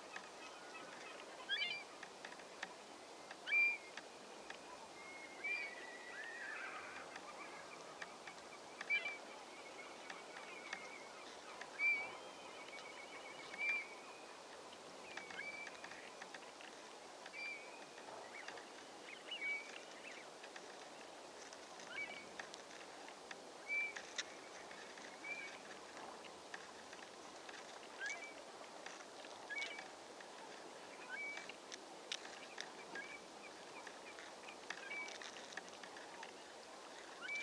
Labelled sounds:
Pacific Golden Plover (Pluvialis fulva)
- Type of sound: nocturnal flight call, pure whistles
- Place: Ögiy, Ulziit, Arkhangai, Mongolia
- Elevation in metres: 1300
- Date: 2022-09-09 06:00